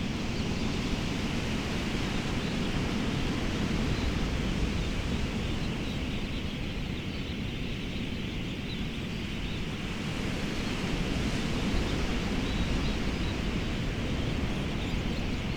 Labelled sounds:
Dunlin (Calidris alpina)
- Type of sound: call